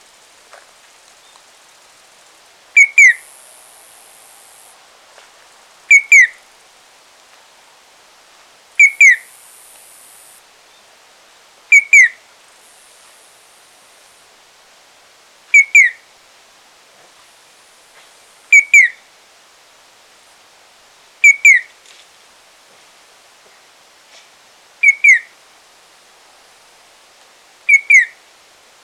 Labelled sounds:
Bolivian Antpitta (Grallaria cochabambae)
- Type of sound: song